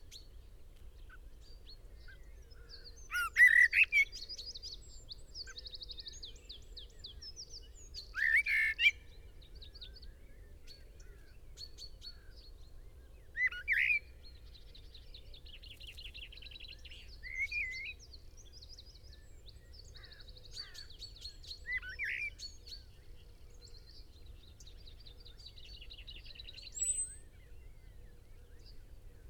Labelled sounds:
Common Blackbird (Turdus merula)